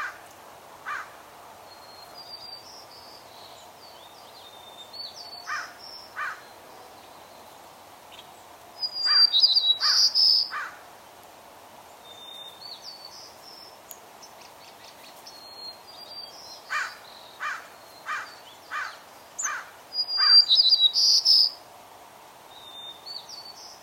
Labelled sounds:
White-crowned Sparrow (Zonotrichia leucophrys)
- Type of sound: song